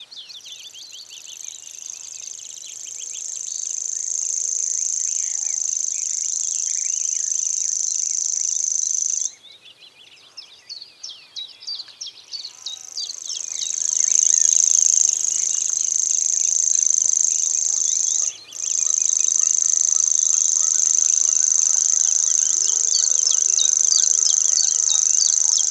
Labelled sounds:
Common Grasshopper Warbler (Locustella naevia)
- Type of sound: imitation, song, mimicry/imitation
- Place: Kalmthout, Antwerpen, Vlaanderen, Belgium
- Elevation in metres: 20
- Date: 2020-05-07 00:00